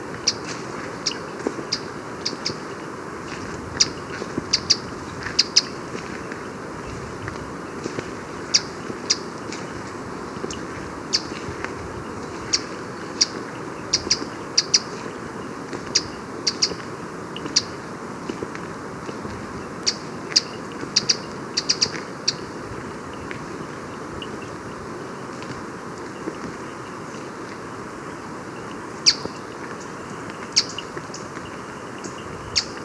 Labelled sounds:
Ash-colored Tapaculo (Myornis senilis)
- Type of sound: song